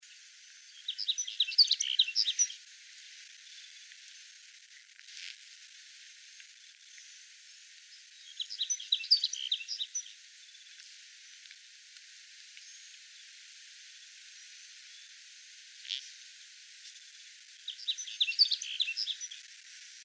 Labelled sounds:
Bell's Sparrow (Artemisiospiza belli)
- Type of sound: song
- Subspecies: belli
- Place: Meling Ranch, Sierra San Pedro Martir, Baja California, Mexico
- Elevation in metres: 200
- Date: 1994-06-07
- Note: from west of Meling Ranch